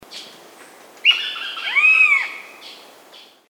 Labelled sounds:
Squirrel Cuckoo (Piaya cayana)
- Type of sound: call
- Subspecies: macroura
- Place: Caraguatatuba, SP. Rio Mococa, Brazil
- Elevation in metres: 10
- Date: 2000-08-14 07:34
- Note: Coastal forest on white sand. This is Call B in our DVD-ROM 'Birds of Brazil'